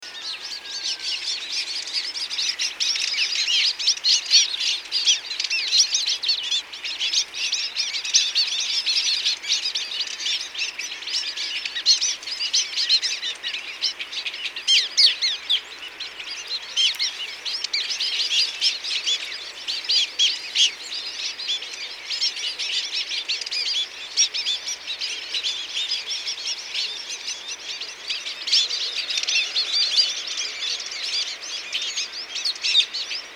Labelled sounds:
Abyssinian Waxbill (Estrilda ochrogaster)
- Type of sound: call
- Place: Gibe Gorge, Ethiopia
- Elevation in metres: 1600
- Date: 2015-01-12 07:00
- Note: calls from a flock of 50 or so birds moving low through dense weedy growth at the edge of an agricultural plot cut into short thornscrub